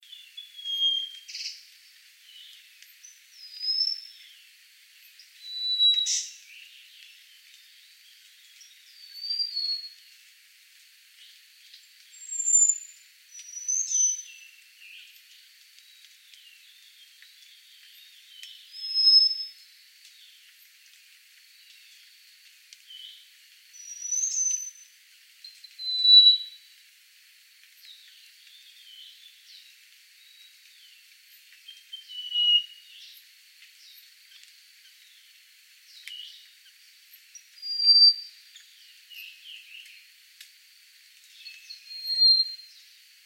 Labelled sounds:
Rufous-headed Tailorbird (Phyllergates heterolaemus)
- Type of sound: song
- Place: Mount Kitanglad Range Natural Park (near Malaybalay City), Bukidnon, Northern Mindanao, Philippines
- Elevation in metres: 1900
- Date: 2016-03-25 06:30